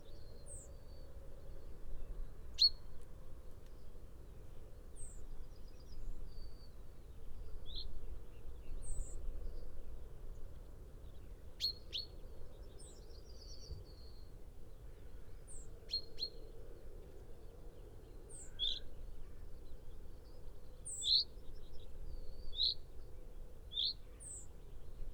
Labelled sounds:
Common Chaffinch (Fringilla coelebs)
- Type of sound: call
- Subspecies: coelebs
- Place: Ryedale District, (near Helperthorpe), North Yorkshire, England, United Kingdom
- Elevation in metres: 80
- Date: 2020-03-07 06:08